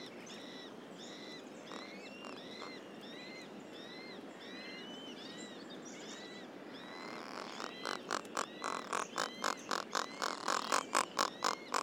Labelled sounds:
Brown Noddy (Anous stolidus)
- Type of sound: call